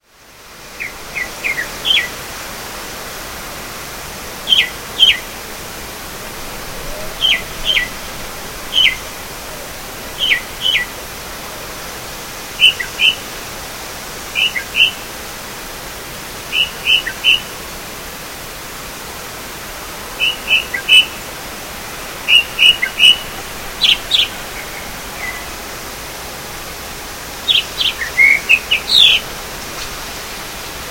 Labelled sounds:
Tropical Mockingbird (Mimus gilvus)
- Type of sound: song
- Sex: male
- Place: Aruba, Netherlands Antilles, Netherlands
- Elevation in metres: 0
- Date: 2014-05-14 08:00